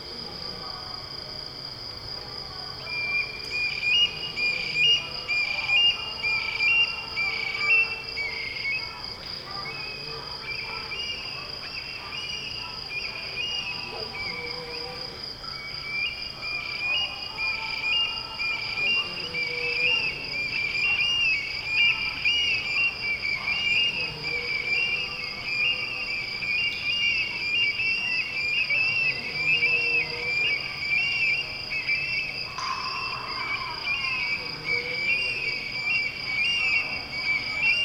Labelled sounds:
Eurasian Stone-curlew (Burhinus oedicnemus)
- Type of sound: nocturnal flight call
- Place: Formentera (near Platja de Migjorn), Illes Balears, Illes Balears, Spain
- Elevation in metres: 10
- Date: 2022-07-31 05:25